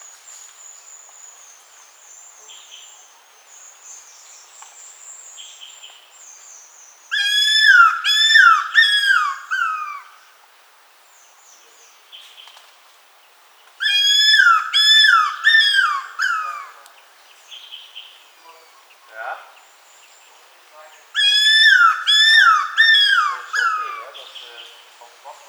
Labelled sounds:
Cuckoo Roller (Leptosomus discolor)
- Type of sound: song